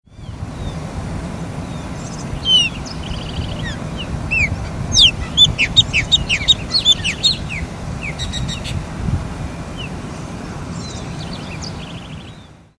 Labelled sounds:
Chopi Blackbird (Gnorimopsar chopi)
- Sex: male
- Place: Comandatuba Island, Una, Bahia, Brazil
- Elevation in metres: 0
- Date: 2013-10-09 10:00
- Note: Bird singing on golf course. in a small flock about 6 individuals